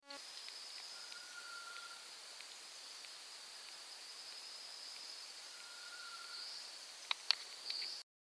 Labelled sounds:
Solitary Tinamou (Tinamus solitarius)
- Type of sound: song
- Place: Ipaba, Ipaba, Minas Gerais, Brazil
- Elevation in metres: 240
- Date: 2014-10-04 05:00